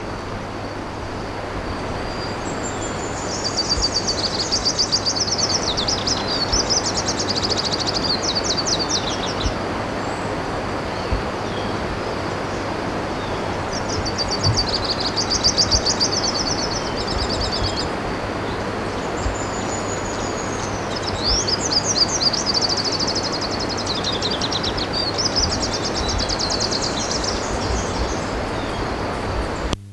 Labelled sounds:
Olivaceous Siskin (Spinus olivaceus)
- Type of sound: song
- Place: San Pedro (i.e. Cock of the Rock Lodge), Manu Road (1500-1700), Peru
- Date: 2001-10-15 07:00
- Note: Certainty: 99%. series of male songs - part of a flock in cloudforest. This species seems to have a less erratic, less chirpy, more uniform tweety song than magellanicus. Habitat: Montane forest (>1000 m asl), Roadside, Secondary growth. Ref: CR01A358